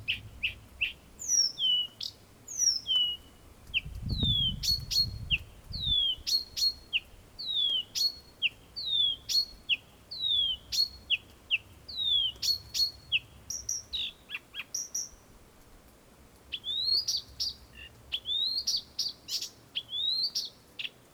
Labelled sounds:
Blyth's Reed Warbler (Acrocephalus dumetorum)
- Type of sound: song